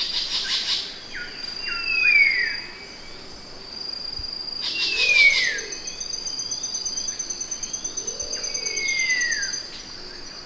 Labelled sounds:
Chestnut-bellied Monarch (Monarcha castaneiventris)
- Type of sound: song